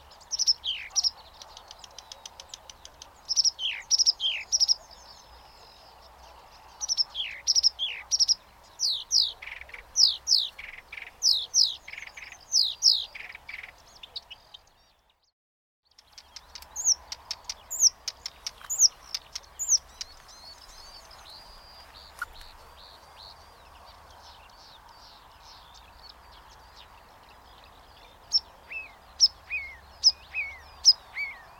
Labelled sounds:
Blyth's Reed Warbler (Acrocephalus dumetorum)
- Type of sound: song